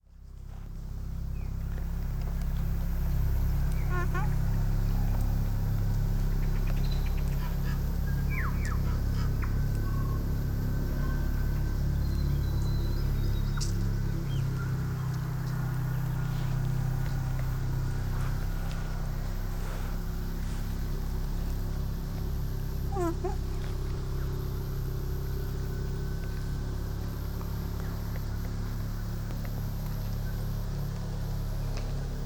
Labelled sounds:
South Island Takahe (Porphyrio hochstetteri)
- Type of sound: call
- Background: Tui (Prosthemadera novaeseelandiae)
- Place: Wellington, Wellington City, Wellington, New Zealand
- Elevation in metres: 150
- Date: 2015-02-22 10:00